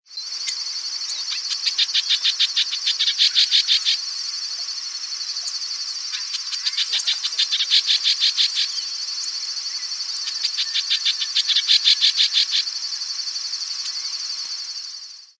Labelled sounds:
Lesser Grass Finch (Emberizoides ypiranganus)
- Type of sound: song
- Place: Reserva El Bagual, Formosa, Argentina